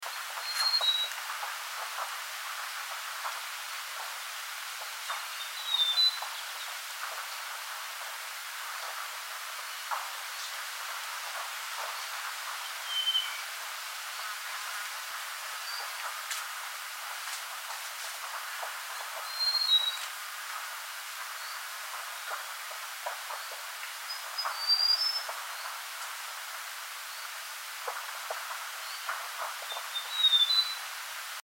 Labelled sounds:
Mountain Tailorbird (Phyllergates cucullatus)
- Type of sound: song
- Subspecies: philippinus
- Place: Luzon; Mt. Polis, Philippines
- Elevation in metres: 1900
- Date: 2010-04-12